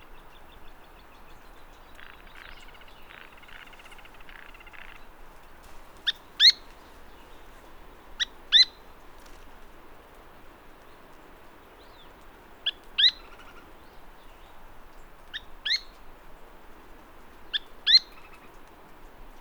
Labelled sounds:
Apurimac Spinetail (Synallaxis courseni)
- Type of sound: song